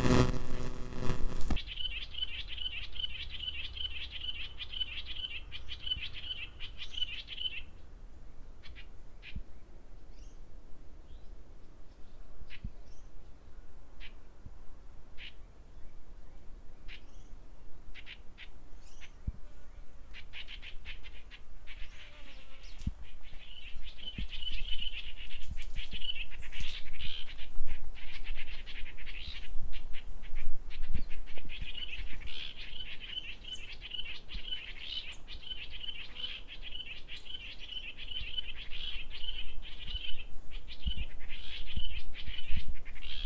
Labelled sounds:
Cape Batis (Batis capensis)